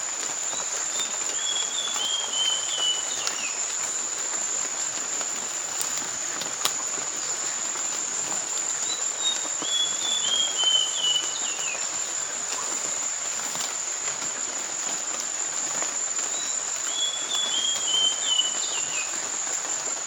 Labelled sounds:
Blue-black Grosbeak (Cyanoloxia cyanoides)
- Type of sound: song